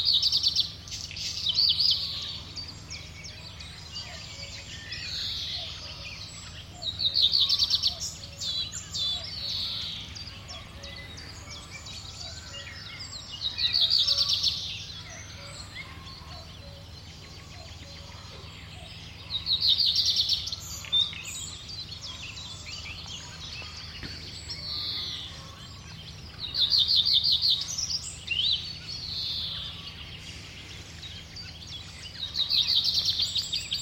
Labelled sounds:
Common Redstart (Phoenicurus phoenicurus)
- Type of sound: song